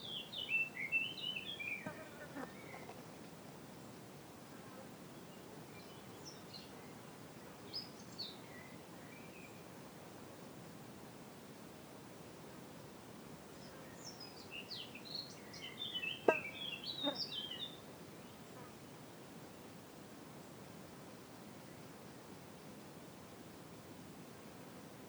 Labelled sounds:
Eurasian Blackcap (Sylvia atricapilla)